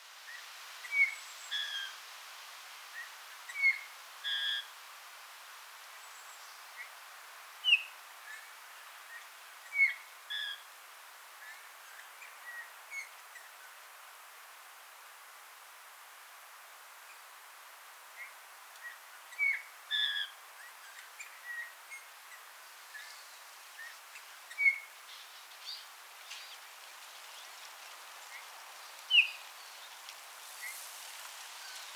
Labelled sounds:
Eurasian Bullfinch (Pyrrhula pyrrhula)
- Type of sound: song
- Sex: male
- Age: adult
- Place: Windachspeicher, Landsberg am Lech (near Finning), Oberbayern, Bayern, Germany
- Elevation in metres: 650
- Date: 2021-02-12 10:52
- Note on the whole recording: -11°C, sunny and windy, thick ice and closed banket of snow. But this Bullfinch sings more than 15 minutes long with a very low voice, sometimes sweet, sometimes harsh, very interesting